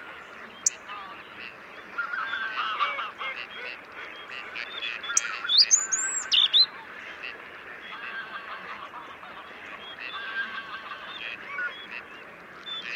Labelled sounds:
European Robin (Erithacus rubecula)